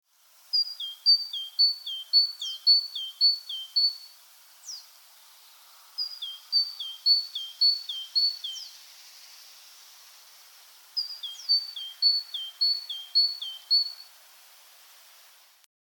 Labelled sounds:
Great Tit (Parus major)
- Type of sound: song
- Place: Tollsträsket, Kirkkonummi, Uusimaa, Finland
- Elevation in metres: 10
- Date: 2014-03-29 07:20